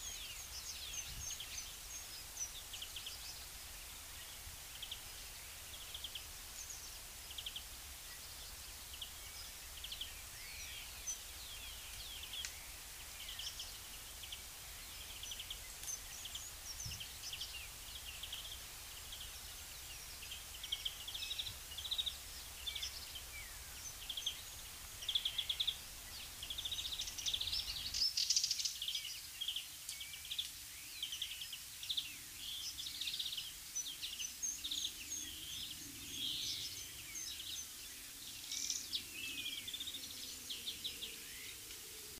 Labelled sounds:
European Greenfinch (Chloris chloris)
- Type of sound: subsong